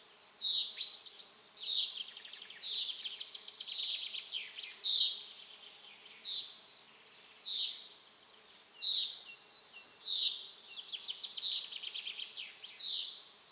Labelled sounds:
Common Chaffinch (Fringilla coelebs)
- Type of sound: call